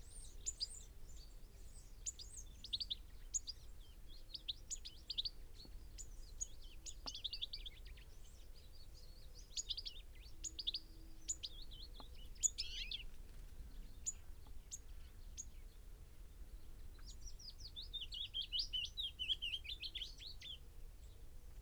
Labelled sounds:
European Goldfinch (Carduelis carduelis)